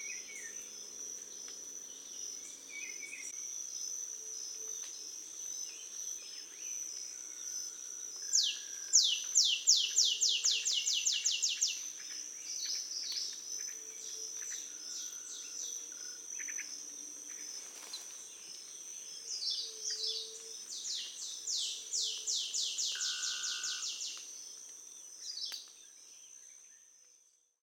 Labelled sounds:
Olive Sparrow (Arremonops rufivirgatus)
- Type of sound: song